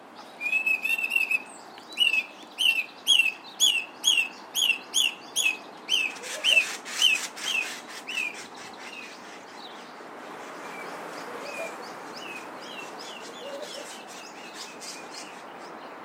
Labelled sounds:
Diederik Cuckoo (Chrysococcyx caprius)
- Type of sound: call, song
- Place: Grahamstown, Western District, Eastern Cape, South Africa
- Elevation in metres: 600
- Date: 2017-10-15 07:00
- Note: A Diederik Cuckoo calling in a large tree in my garden where the Village Weavers are nesting. While I was recording, a male Village Weaver attacked it in mid song and chased it out of the garden. In this recording, you can still hear it singing the single note song while it is flying off in the distance with the weaver still in hot pursuit. Recorded in Spring on a warm sunny morning